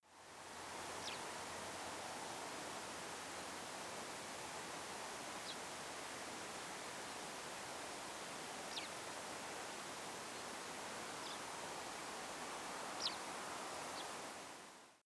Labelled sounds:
Tawny Pipit (Anthus campestris)
- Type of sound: flight call
- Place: Cordes-sur-Ciel, Tarn, Occitanie, France
- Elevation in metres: 280
- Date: 2019-08-24 08:10